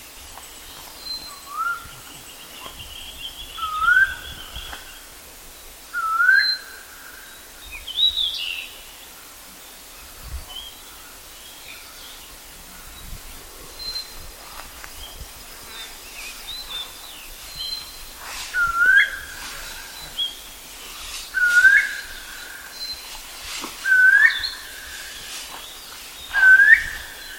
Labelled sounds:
Pacific Koel (Eudynamys orientalis)
- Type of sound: call
- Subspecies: picatus
- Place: Wetar Island, Indonesia
- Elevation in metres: 190
- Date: 2014-10-12 18:00